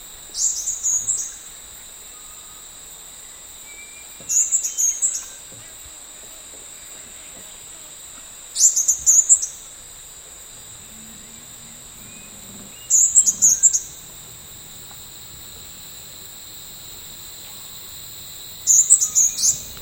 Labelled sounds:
Yellow-rumped Flowerpecker (Prionochilus xanthopygius)
- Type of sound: call
- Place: Menanggol tributary, Lower Kinabatangan River, Sabah, Borneo, Malaysia
- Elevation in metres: 10
- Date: 2013-08-21 08:00